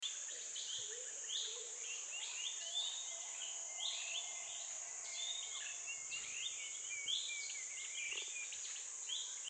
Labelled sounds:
Banded Bay Cuckoo (Cacomantis sonneratii)
- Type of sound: song
- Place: Tambon Huai Mae Priang, Amphoe Kaeng Krachan, Chang Wat Phetchaburi, Thailand
- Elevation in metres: 360
- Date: 2016-02-16 09:00